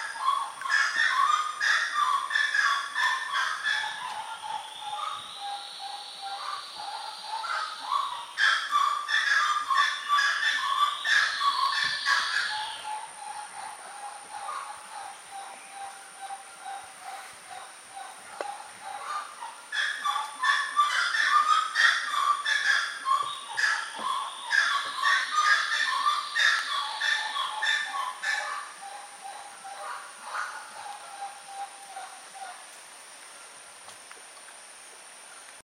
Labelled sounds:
Grey-cowled Wood Rail (Aramides cajaneus)